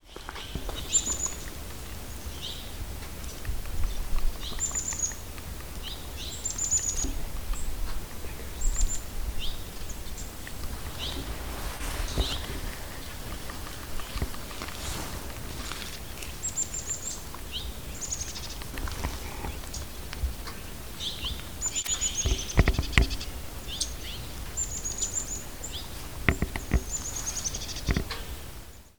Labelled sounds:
Bridled Titmouse (Baeolophus wollweberi)
- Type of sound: call
- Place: Willcox, Cochise County, Arizona, United States
- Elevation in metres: 1600
- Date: 2018-10-13 7:48